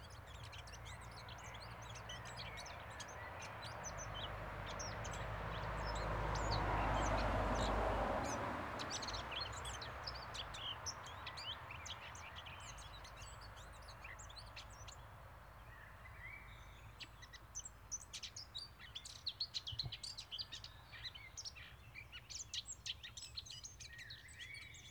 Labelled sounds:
Eurasian Blackcap (Sylvia atricapilla)